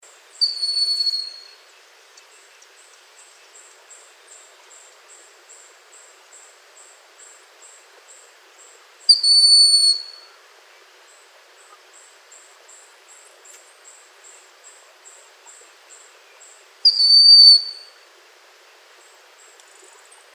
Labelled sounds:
Broad-winged Hawk (Buteo platypterus)
- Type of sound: call
- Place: La Cumbre, Villa Rica, Pasco, Peru
- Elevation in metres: 2100
- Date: 2009-11-22 07:10